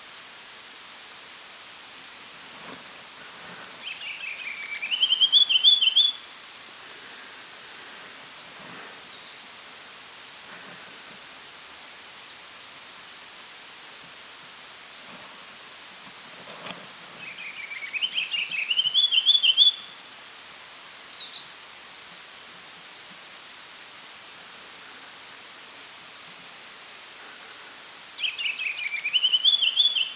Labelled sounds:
Ruby-crowned Kinglet (Corthylio calendula)
- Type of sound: song
- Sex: male
- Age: adult
- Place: Schulman Grove, White Mountains, Inyo, California, United States
- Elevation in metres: 3100
- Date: 2022-06-09 08:00